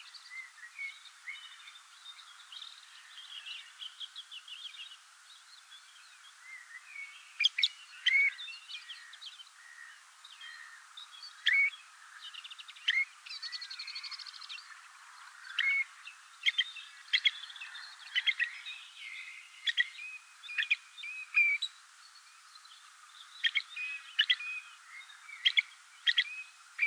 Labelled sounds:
Great Grey Shrike (Lanius excubitor)